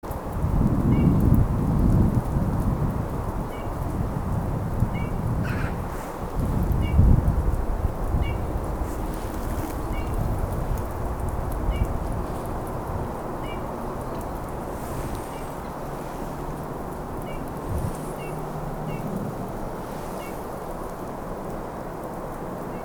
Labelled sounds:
Eurasian Bullfinch (Pyrrhula pyrrhula)
- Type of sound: call, flight call
- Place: Cheboksary, gorod Cheboksary, Chuvashia, Russian Federation
- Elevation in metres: 150
- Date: 2014-01-10 13:00